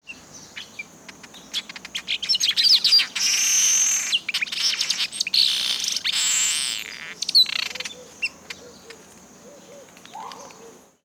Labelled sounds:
Village Weaver (Ploceus cucullatus)
- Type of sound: song
- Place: Serrekunda, Gambia
- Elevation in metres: 0
- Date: 1990-11-30 08:00